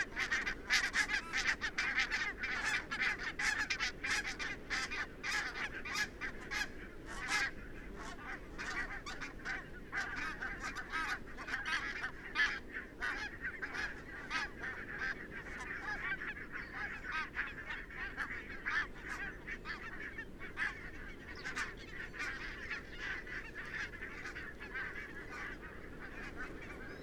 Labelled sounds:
Barnacle Goose (Branta leucopsis)